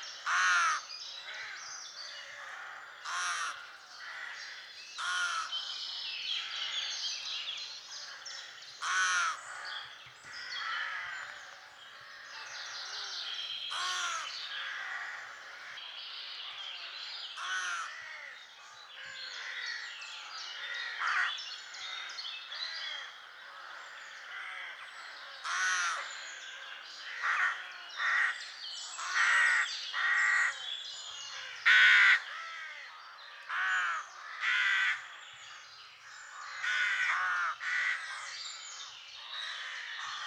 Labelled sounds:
Rook (Corvus frugilegus)
- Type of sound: call